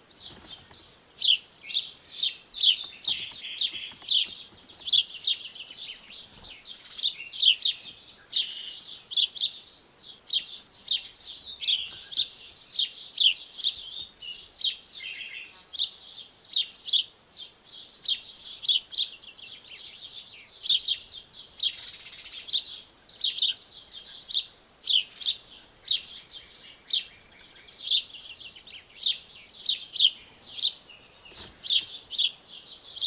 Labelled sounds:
House Sparrow (Passer domesticus)